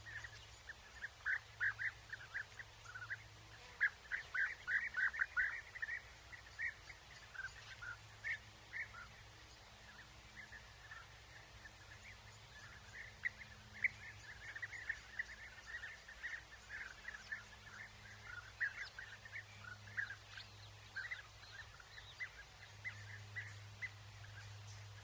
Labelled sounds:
European Bee-eater (Merops apiaster)